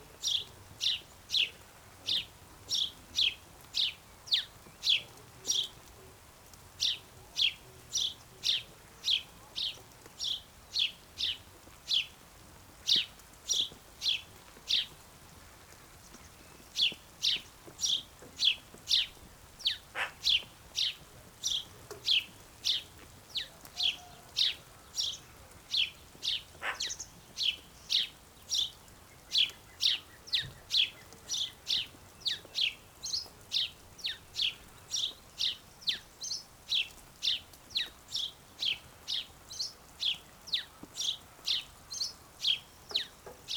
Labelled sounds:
House Sparrow (Passer domesticus)